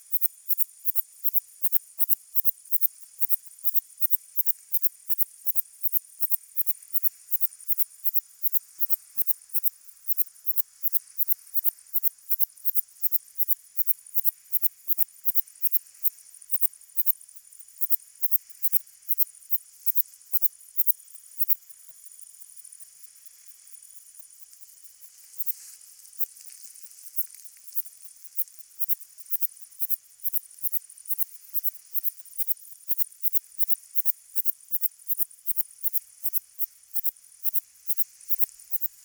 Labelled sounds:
Platycleis intermedia
- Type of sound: calling song
- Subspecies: intermedia
- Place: Arrondissement de Sartène (near Zonza), Corse-du-Sud, Corsica, France
- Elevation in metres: 60
- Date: 2021-06-29 21:00